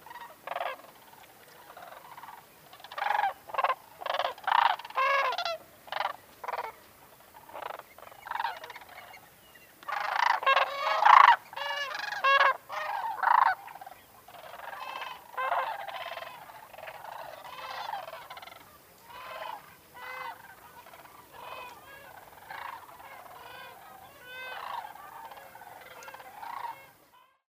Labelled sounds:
Sandhill Crane (Antigone canadensis)